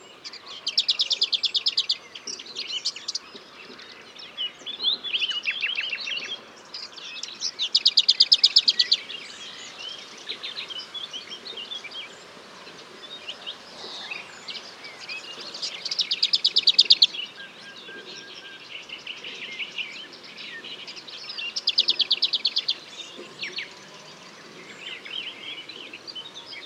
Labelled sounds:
Lesser Whitethroat (Curruca curruca)
- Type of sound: song
- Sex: male
- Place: Limours, Essonne, Île-de-France, France
- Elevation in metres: 170
- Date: 2017-05-08 11:00